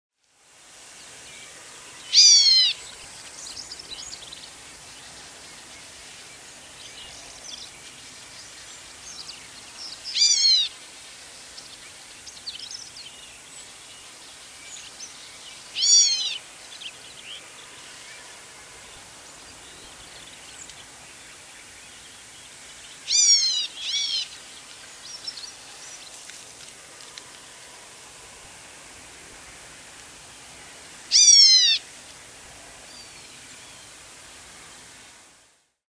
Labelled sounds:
California Gnatcatcher (Polioptila californica)
- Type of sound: call
- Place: Monument Rd and nearby trails, Tijuana River Valley, San Diego, California, United States
- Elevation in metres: 10
- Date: 2019-06-20 07:33